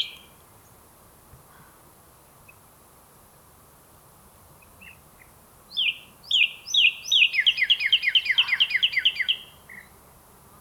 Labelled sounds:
Northern Cardinal (Cardinalis cardinalis)
- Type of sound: song